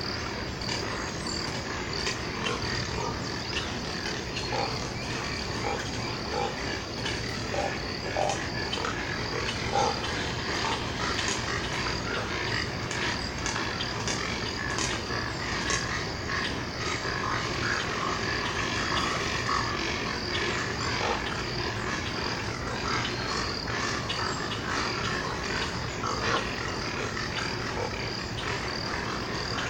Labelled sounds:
Neotropic Cormorant (Nannopterum brasilianum)
- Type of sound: song